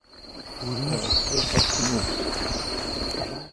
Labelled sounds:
Tepui Brushfinch (Atlapetes personatus)
- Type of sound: song
- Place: La Escalera, Bolívar, Venezuela
- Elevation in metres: 1400
- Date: 2008-04-14 00:00